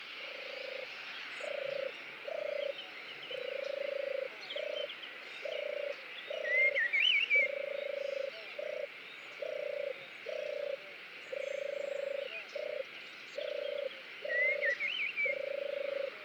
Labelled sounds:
European Turtle Dove (Streptopelia turtur)
- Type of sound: song
- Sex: male
- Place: Labyrint'île (near Barbâtre), Vendée, Pays de la Loire, France
- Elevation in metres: 0
- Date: 2020-06-29 07:30